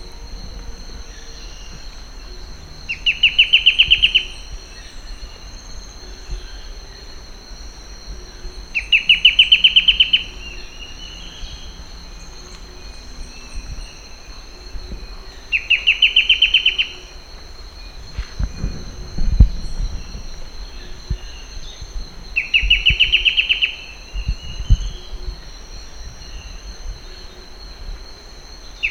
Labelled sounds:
Tinnmaurfugl (Cercomacra tyrannina)
- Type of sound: song